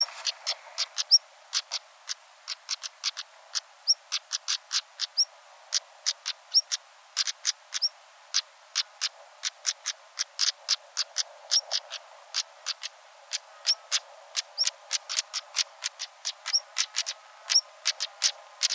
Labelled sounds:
European Stonechat (Saxicola rubicola)
- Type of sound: alarm call, call
- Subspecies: hibernans
- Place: Brandon Point, Dingle Peninsula, Kerry, Ireland
- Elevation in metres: 260
- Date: 2013-08-26 13:00
- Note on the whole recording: a pair calling and alarm calling, probably with nearby young